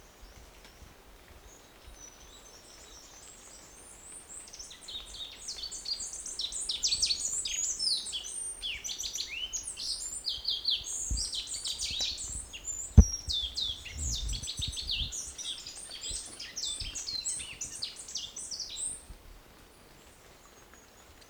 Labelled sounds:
Pale-naped Brushfinch (Atlapetes pallidinucha)
- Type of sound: song
- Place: La Calera, Cundinamarca, Colombia
- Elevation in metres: 3000
- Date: 2023-03-12 07:00